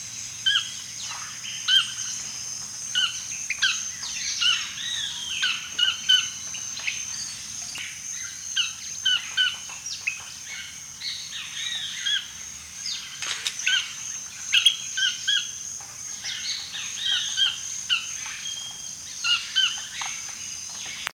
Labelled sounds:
Red-and-white Spinetail (Certhiaxis mustelinus)
- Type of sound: call